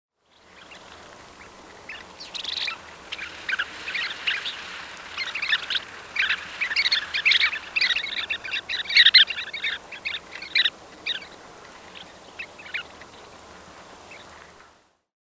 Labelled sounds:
Chestnut-collared Longspur (Calcarius ornatus)
- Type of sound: flight call
- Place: Curly Horse Rd, Santa Cruz County, Arizona, United States
- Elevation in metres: 1400
- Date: 2018-01-11 10:34